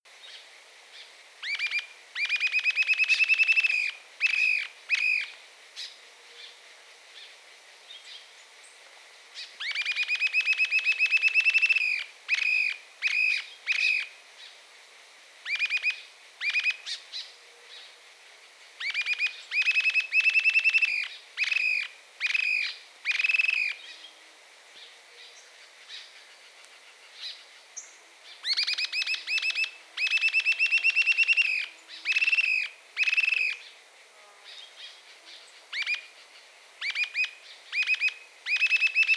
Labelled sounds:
Rufous-tailed Jacamar (Galbula ruficauda)
- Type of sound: song
- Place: Mana Dulce, Cundinamarca, Colombia
- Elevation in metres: 380
- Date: 2020-03-06 16:30